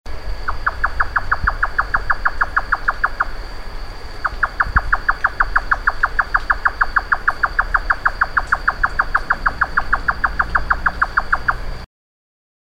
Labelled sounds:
Grey Nightjar (Caprimulgus jotaka)
- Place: Paro, Bhutan
- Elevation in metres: 2400
- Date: 2010-01-05